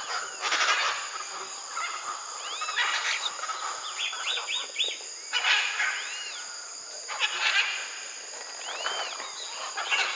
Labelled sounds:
Speckled Chachalaca (Ortalis guttata)
- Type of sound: song